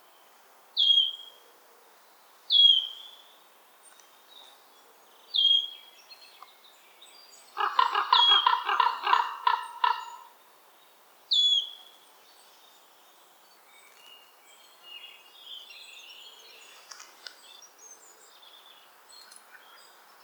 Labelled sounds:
Northern Raven (Corvus corax)
- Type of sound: song